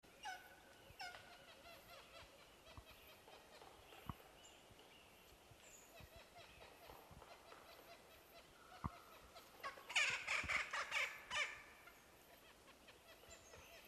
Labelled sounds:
Magellanic Woodpecker (Campephilus magellanicus)
- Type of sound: drumming
- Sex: female, male
- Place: Altos de Lircay NP, Chile
- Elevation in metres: 1200
- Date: 2012-02-03 09:00